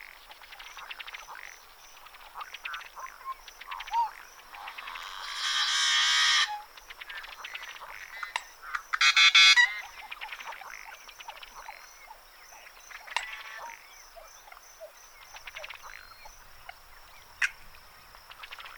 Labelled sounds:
Yellow-headed Blackbird (Xanthocephalus xanthocephalus)
- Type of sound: song